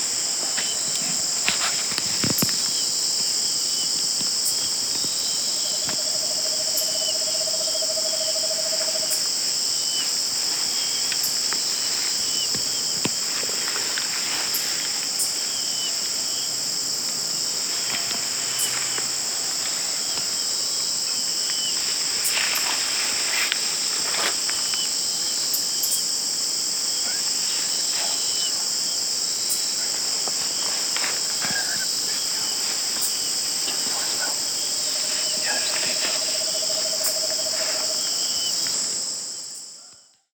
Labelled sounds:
Middle American Screech Owl (Megascops guatemalae)
- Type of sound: song